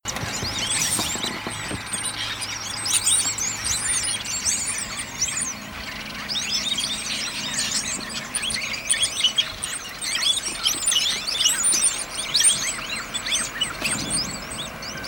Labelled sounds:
Wattled Starling (Creatophora cinerea)
- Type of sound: call, song
- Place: Aberdeen Plain, Western District, Eastern Cape, South Africa
- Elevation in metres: 190
- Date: 2015-09-26 11:00